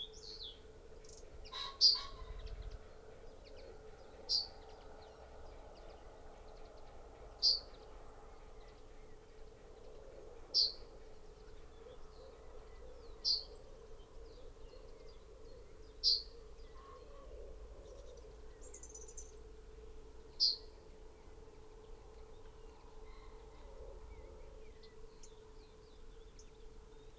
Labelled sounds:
Yellowhammer (Emberiza citrinella)
- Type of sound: call
- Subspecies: citrinella
- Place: Ryedale District (near West Lutton), North Yorkshire, England, United Kingdom
- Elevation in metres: 100
- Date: 2019-04-14 05:53
- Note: Yellowhammer call ... not filtered ... lavalier mics clipped to bush ... background noise ... taken from extended recording